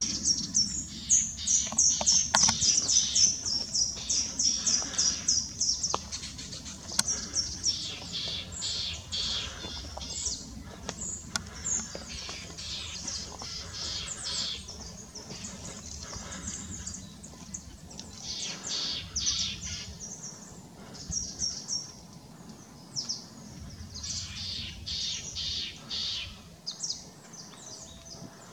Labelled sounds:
Algerian Nuthatch (Sitta ledanti)
- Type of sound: call, song
- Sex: male
- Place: Bouafrane, Jijel Province, Algeria
- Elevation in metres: 950
- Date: 2018-10-07 07:30